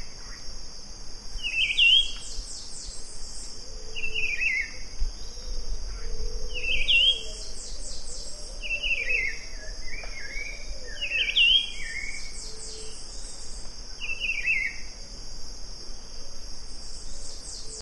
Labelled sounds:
Buff-throated Saltator (Saltator maximus)
- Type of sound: song